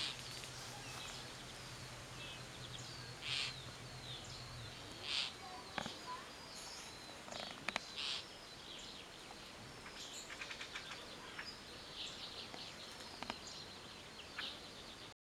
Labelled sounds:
Common Starling (Sturnus vulgaris)
- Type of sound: call